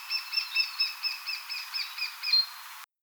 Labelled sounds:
Lesser Spotted Woodpecker (Dryobates minor)
- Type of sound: call
- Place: Brandenburg (near Gosen-Neu Zittau), Brandenburg, Germany
- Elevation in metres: 40
- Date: 2017-03-25 13:00